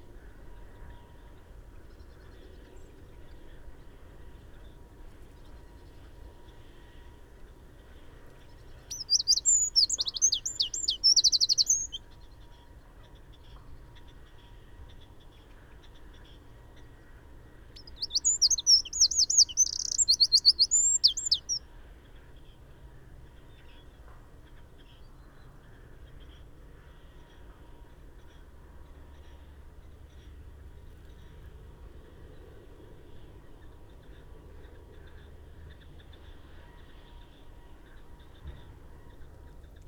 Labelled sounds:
Eurasian Wren (Troglodytes troglodytes)